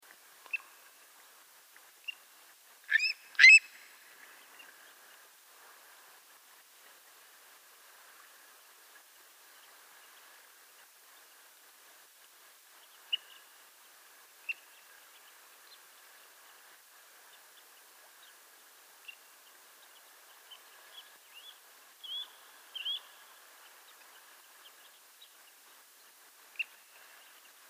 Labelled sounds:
Wilson's Plover (Charadrius wilsonia)
- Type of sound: call
- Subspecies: beldingi
- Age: adult
- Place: Laguna San Ignacio, Baja California Sur, Mexico
- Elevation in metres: 0
- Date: 2021-04-23 18:32